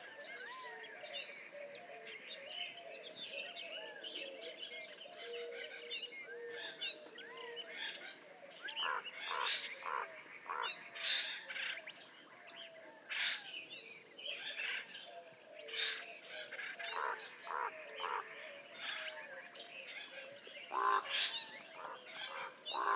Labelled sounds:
Northern Raven (Corvus corax)
- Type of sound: call